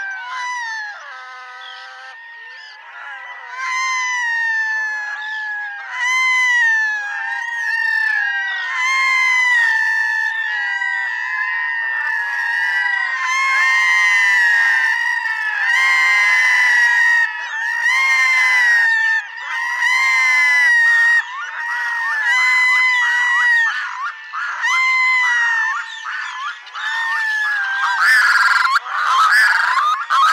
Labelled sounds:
Red-throated Loon (Gavia stellata)